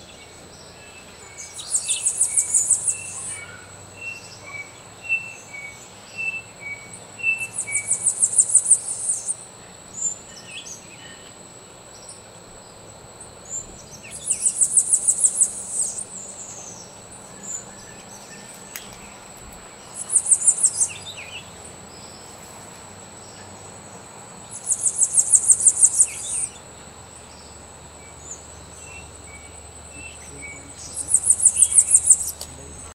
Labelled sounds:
Bananaquit (Coereba flaveola)
- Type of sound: song